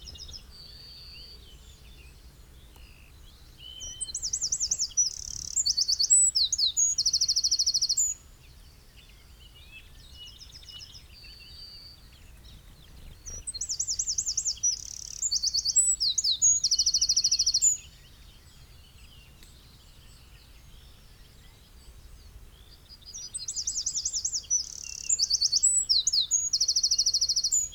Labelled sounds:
Eurasian Wren (Troglodytes troglodytes)
- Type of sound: song